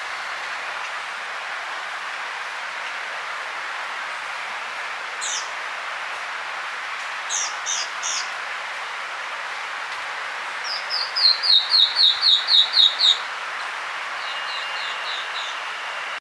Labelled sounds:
Star-throated Antwren (Rhopias gularis)